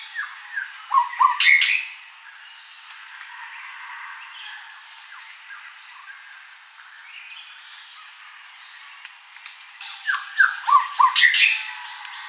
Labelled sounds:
White-browed Scimitar Babbler (Pomatorhinus schisticeps)
- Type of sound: call
- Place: Phu Foi Lom, National Park, Tambon Thap Kung, Amphoe Nong Saeng, Chang Wat Udon Thani, Thailand
- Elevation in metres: 550
- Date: 2018-05-02 09:30